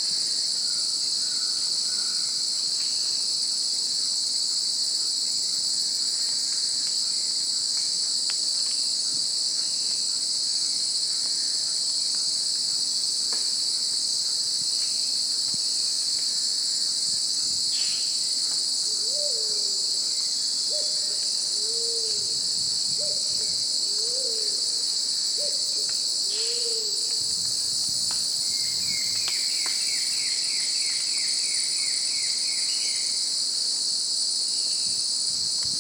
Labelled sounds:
Pale-vented Pigeon (Patagioenas cayennensis)
- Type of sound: song